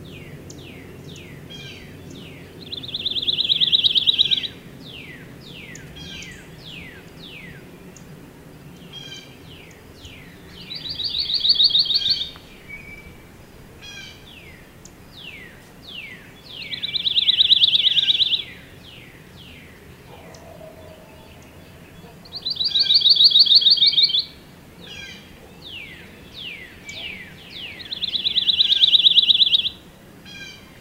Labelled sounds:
Pine Warbler (Setophaga pinus)
- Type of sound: song